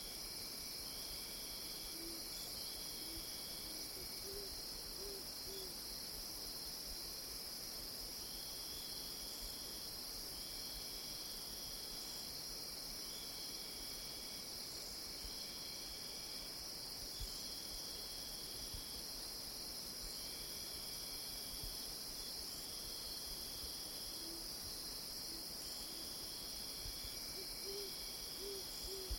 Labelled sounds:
Great Horned Owl (Bubo virginianus)
- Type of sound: song